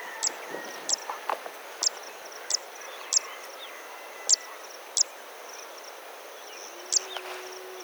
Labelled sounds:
Zitting Cisticola (Cisticola juncidis)
- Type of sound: song
- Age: adult
- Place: Catao Joningue, São Domingos, Cacheu, Guinea-Bissau
- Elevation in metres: 0
- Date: 2023-06-18 08:00